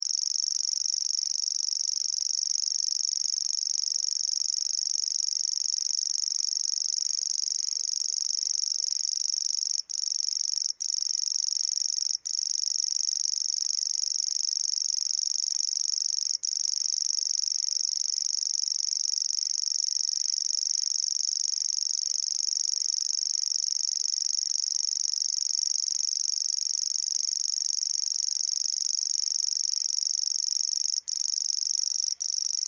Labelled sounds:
Common Grasshopper Warbler (Locustella naevia)
- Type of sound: song
- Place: Biebrza Marshes, Poland
- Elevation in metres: 110
- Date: 2008-06-07 23:26